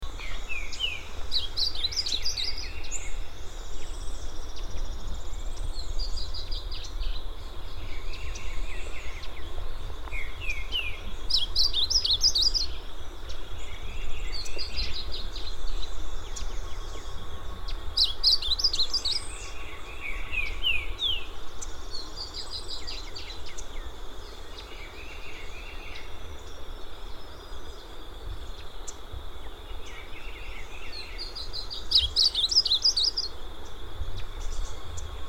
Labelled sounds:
Blackish-blue Seedeater (Amaurospiza moesta)
- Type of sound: song
- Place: Forestal Belga (Cruce Caballero), San Pedro, Misiones, Argentina
- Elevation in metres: 420
- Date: 2019-10-12 10:00
- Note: BLL518-19 "AVES ARGENTINAS/AOP Inventario Fauna"